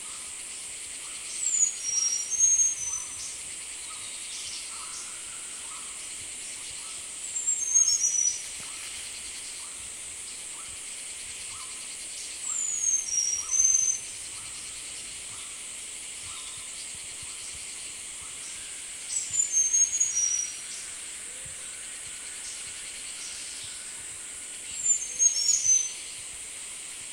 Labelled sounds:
Small Niltava (Niltava macgrigoriae)
- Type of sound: song
- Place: Umphang Trail, Chong Yen, Mae Wong NP, Thailand
- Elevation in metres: 1200
- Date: 2014-03-07 09:30